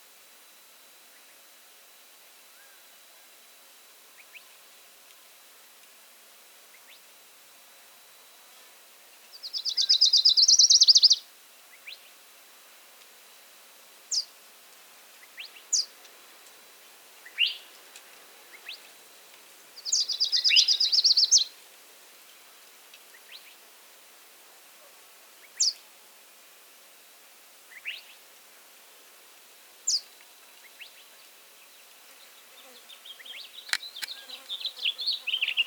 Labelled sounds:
Lucy's Warbler (Leiothlypis luciae)
- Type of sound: song